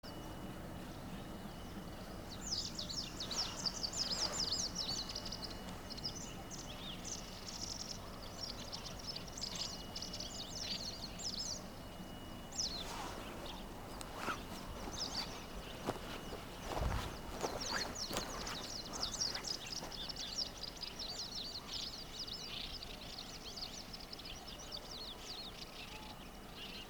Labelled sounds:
White Wagtail (Motacilla alba)
- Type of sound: song
- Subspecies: ocularis
- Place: Khonuu, Momskiy Natsional'nyy Ulus, Respublika Sakha (Yakutiya), Russian Federation
- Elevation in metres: 200
- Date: 2021-06-07 13:00